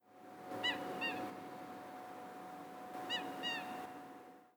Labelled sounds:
Eurasian Coot (Fulica atra)
- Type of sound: flight call
- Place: Monument A Georges Brugmann (near Jette), Bruxelles, Belgium
- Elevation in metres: 40
- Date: 2018-10-16 00:11